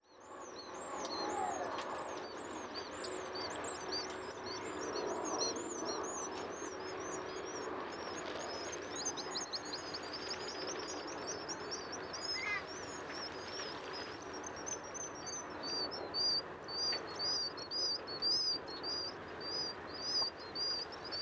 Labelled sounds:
Black Guillemot (Cepphus grylle)
- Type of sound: call
- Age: adult
- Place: Dublin, County Dublin, Ireland
- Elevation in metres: 0
- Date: 2023-02-07 11:00
- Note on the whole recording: Calls from a number of individuals in a group of 7, some in winter plumage, others mostly in full summer plumage